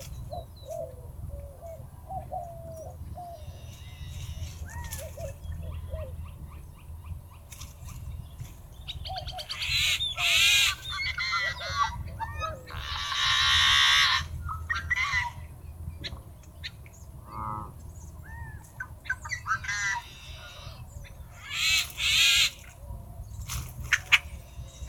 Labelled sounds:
Yellow-headed Blackbird (Xanthocephalus xanthocephalus)